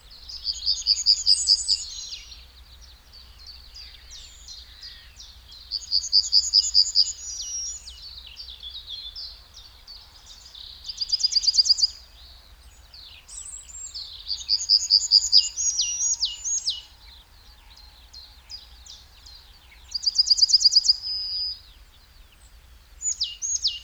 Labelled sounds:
Yellowhammer (Emberiza citrinella)